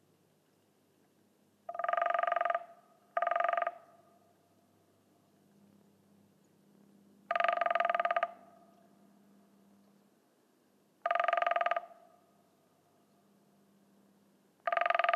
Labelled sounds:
Arizona Woodpecker (Leuconotopicus arizonae)
- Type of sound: drumming